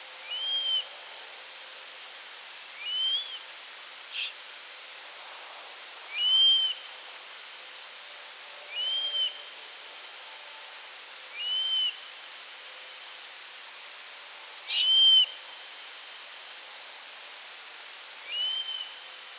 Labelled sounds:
Eurasian Stone-curlew (Burhinus oedicnemus)